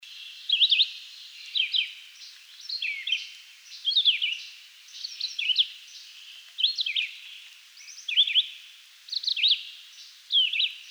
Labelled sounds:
Red-eyed Vireo (Vireo olivaceus)
- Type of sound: song
- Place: Luyben Mainline Access Road, Liard Highway, British Columbia, Canada
- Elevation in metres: 600
- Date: 2014-06-16 08:51
- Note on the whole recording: two Red-eyed Vireos countersinging; this is Individual No 2 recorded at this location